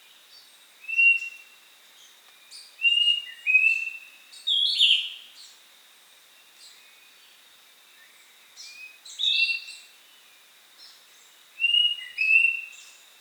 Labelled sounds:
Rusty-breasted Cuckoo (Cacomantis sepulcralis)
- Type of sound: song